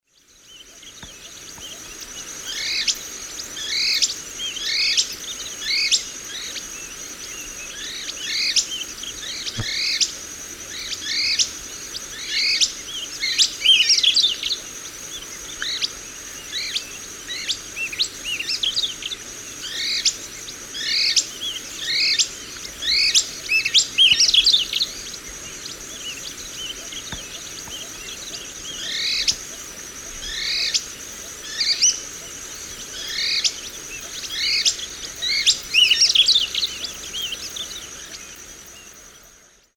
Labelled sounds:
Baird's Flycatcher (Myiodynastes bairdii)
- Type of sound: dawn song
- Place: Loja: Macará-Zapotillo road, Ecuador
- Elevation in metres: 400